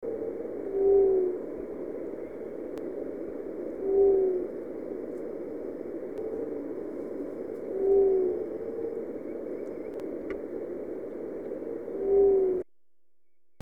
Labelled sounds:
Ruddy Quail-Dove (Geotrygon montana)
- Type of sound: call
- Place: Parque Estadual Mata dos Godoy, Londrina, Parana, Brazil
- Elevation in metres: 600
- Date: 2010-09-17 9:51